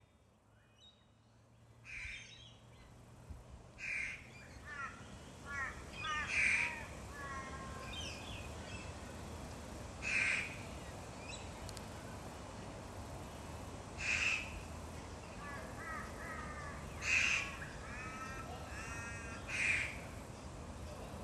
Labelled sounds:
Satin Bowerbird (Ptilonorhynchus violaceus)
- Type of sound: call
- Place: Port Macquarie, Port Macquarie-Hastings Council, New South Wales, Australia
- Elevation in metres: 30
- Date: 2021-11-05 08:00